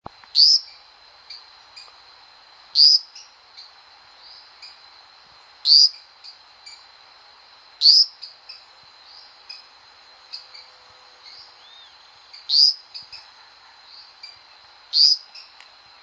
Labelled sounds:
Yellow-olive Flatbill (Tolmomyias sulphurescens)
- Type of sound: call
- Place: Taquaril - Petrópolis - RJ, Brazil
- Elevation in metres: 1000
- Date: 2007-04-23 06:10